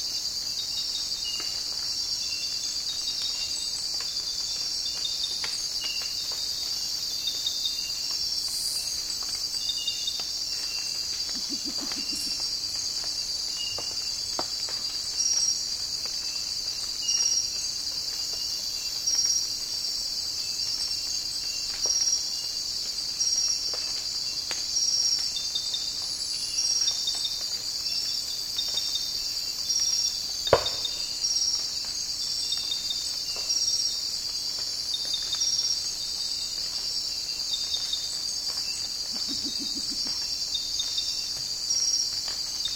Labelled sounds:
Spectacled Owl (Pulsatrix perspicillata)